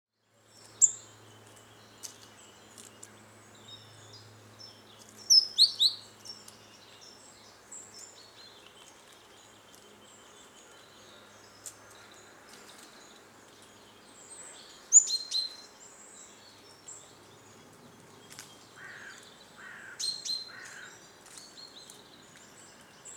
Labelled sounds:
Great Tit (Parus major)
- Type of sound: call
- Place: L'âne qui vole (near Cordes-sur-Ciel), Tarn, Occitanie, France
- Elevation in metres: 180
- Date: 2022-10-28 11:05